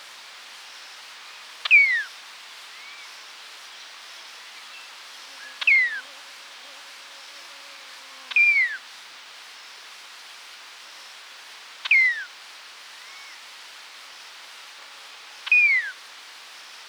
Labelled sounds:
Large Elaenia (Elaenia spectabilis)
- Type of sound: call